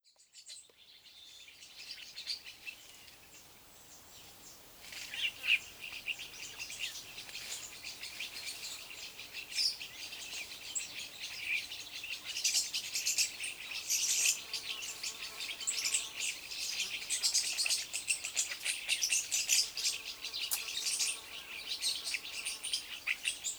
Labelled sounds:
Rosy Starling (Pastor roseus)
- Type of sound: call, song
- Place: Sentina Natural Regional Reserve, San Benedetto del Tronto, AP, Italy
- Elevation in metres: 0
- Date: 2018-05-29 16:00
- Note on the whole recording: A flock feeding on a Black Mulberry tree